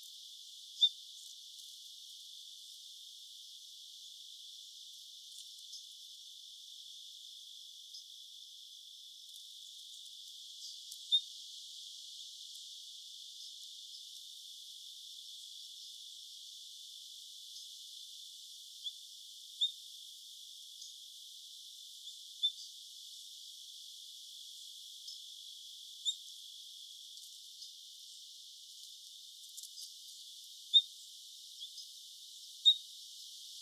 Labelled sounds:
Abert's Towhee (Melozone aberti)
- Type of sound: call